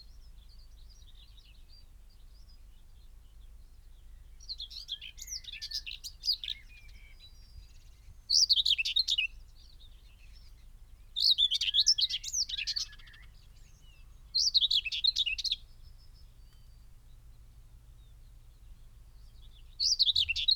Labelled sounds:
Common Whitethroat (Curruca communis)
- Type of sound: song